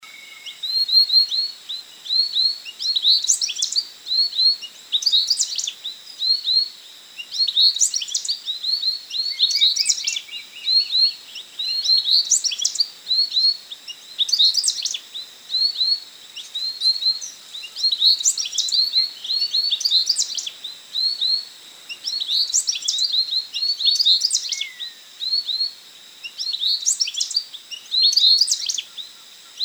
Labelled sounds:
Plumbeous Euphonia (Euphonia plumbea)
- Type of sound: call, song
- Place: Bocatoma trail, Mitú, Colombia
- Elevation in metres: 190
- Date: 2014-02-22